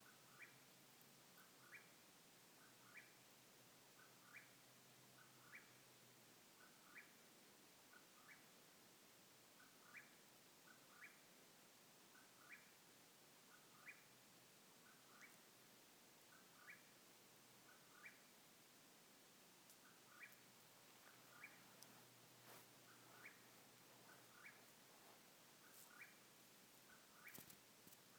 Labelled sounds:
Mexican Whip-poor-will (Antrostomus arizonae)
- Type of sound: song
- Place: Idyllwild-Pine Cove, Riverside County, California, United States
- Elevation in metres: 1900
- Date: 2013-06-02 20:32